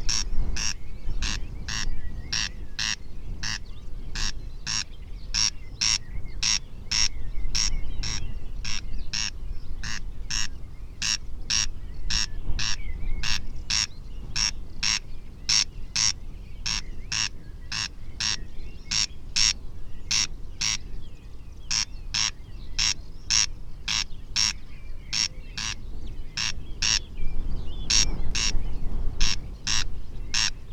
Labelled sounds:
Corn Crake (Crex crex)
- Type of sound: song